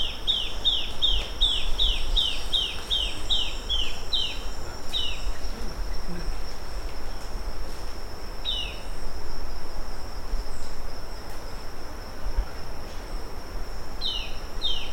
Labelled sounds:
Crescent-chested Puffbird (Malacoptila striata)
- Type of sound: song